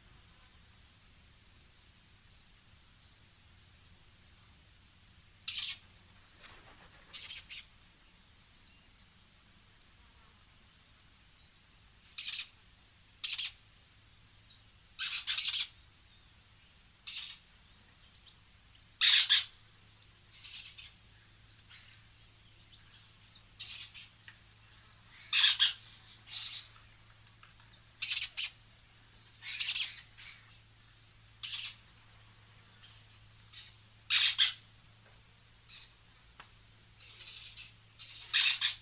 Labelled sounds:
Lesser Kestrel (Falco naumanni)